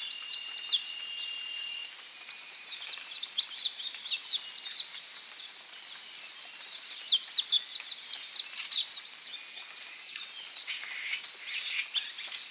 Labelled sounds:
Warbling White-eye (Zosterops japonicus)
- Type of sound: dawn song